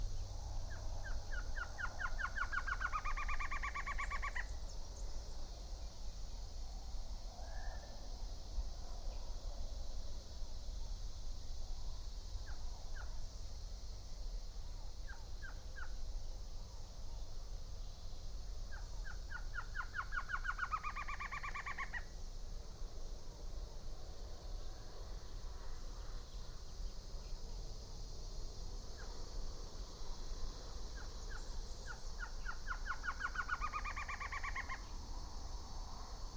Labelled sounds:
Citreoline Trogon (Trogon citreolus)
- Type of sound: song
- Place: KM244 Tehuantepec-Oaxaca highway, Oaxaca, Mexico
- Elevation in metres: 86
- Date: 2010-06-30 8:35